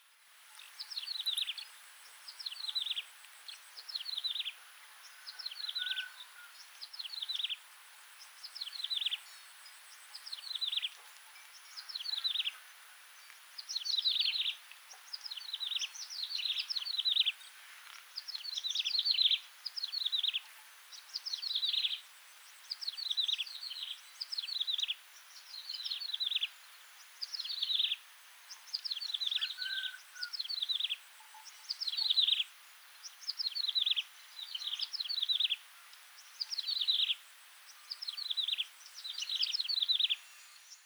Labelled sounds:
Yellow-bellied Prinia (Prinia flaviventris)
- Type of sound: song
- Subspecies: delacouri
- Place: That Luang Tai, Vientiane Prefecture, Laos
- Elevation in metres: 170
- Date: 2020-03-15 09:00